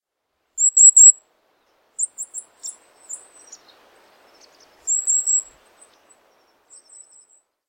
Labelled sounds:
Goldcrest (Regulus regulus)
- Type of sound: call
- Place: Utö, Parainen, Varsinais-Suomi, Finland
- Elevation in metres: 0
- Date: 2008-09-28 10:00